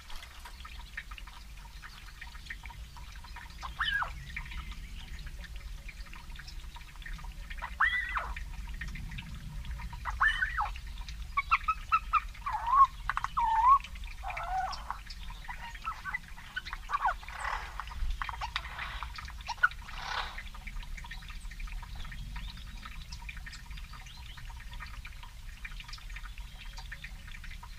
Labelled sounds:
Eurasian Jay (Garrulus glandarius)
- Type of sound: song
- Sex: male
- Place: campos de hernán perea, sierra de segura, jaén, andalucía, Spain
- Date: 2017-04-13
- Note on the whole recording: Tarde con mucho viento en un manantial natural que suministra agua a un abrevadero de ganado. El chorro de agua que surge de la piedra ha labrado un cuenco natural donde beben y se bañan diversas especies de aves. La vegetación circundante consiste en un tupido bosque de chopos, pinos y también pinsapos y cedros, estas dos últimas especies traídas por el icona